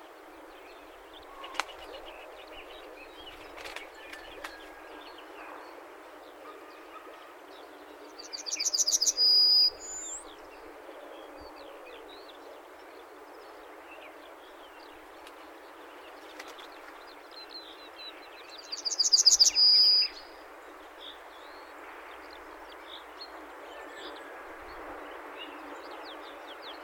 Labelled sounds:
Yellowhammer (Emberiza citrinella)
- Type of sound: song